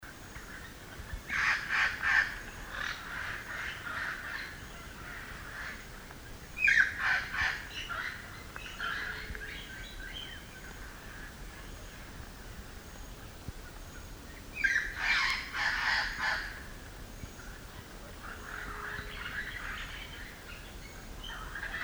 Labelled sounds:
Red-crowned Amazon (Amazona viridigenalis)
- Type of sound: call
- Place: Rancho Cielito, Tamaulipas, Mexico
- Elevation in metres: 130
- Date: 1991-08-04
- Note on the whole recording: Calls from at least a pair among several A. autumnalis, flying at end of cut